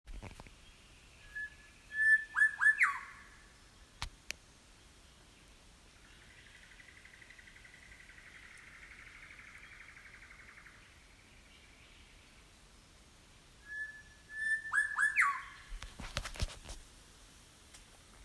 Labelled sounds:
Grey Shrikethrush (Colluricincla harmonica)
- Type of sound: call
- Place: Mount Mee, Moreton Bay Region, Queensland, Australia
- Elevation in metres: 460
- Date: 2023-08-25 11:30
- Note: That little bird (barely bigger than a miner, grey) was VERY curious of me imitating his call, and came closer and closer, calling out (see other files, 4 in all). Very nice interaction! Sorry I am not Australian so not sure about the species, it sounded a bit like a Figbird, yet I only heard a Figbird once so can not say for sure... As soon as someone knowledgeable has 2 minutes to confirm I will update the page. Apologies!